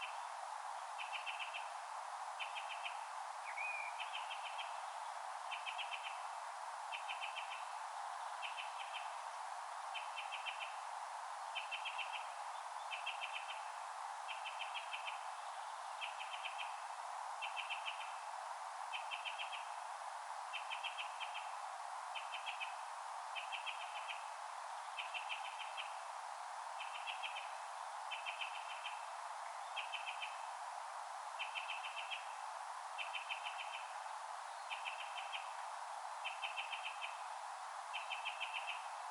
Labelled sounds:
Red Crossbill (Loxia curvirostra)
- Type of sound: call